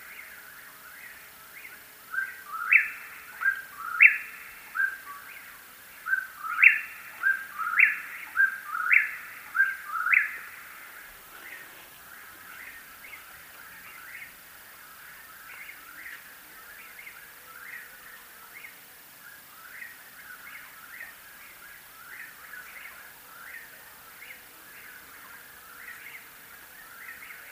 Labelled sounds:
Eastern Whip-poor-will (Antrostomus vociferus)